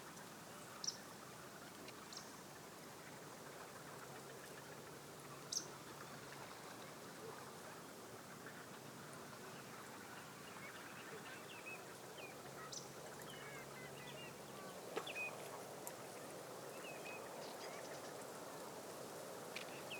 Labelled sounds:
Pied Kingfisher (Ceryle rudis)
- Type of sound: call